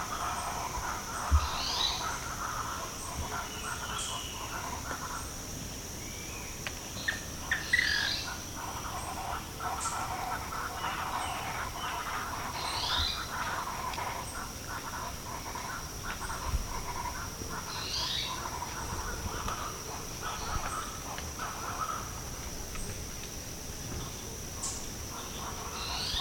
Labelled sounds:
Black-tailed Myiobius (Myiobius atricaudus)